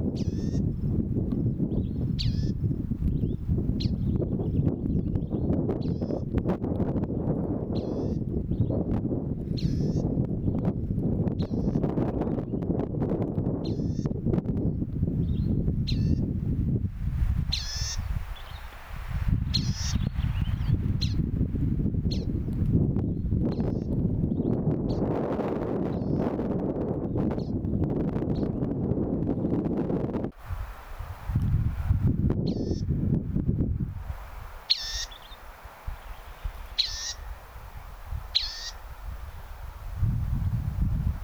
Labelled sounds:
Lazy Cisticola (Cisticola aberrans)
- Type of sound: call